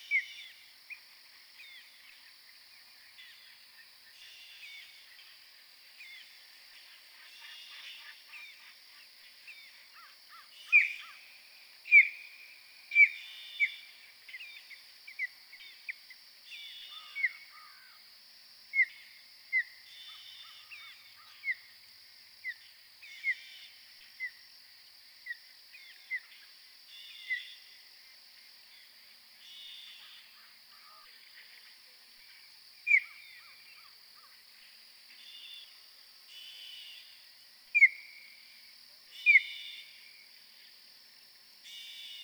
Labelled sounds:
Western Osprey (Pandion haliaetus)
- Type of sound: call